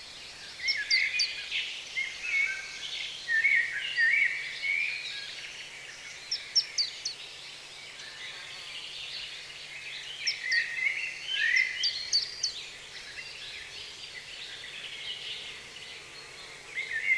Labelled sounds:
Common Chiffchaff (Phylloscopus collybita)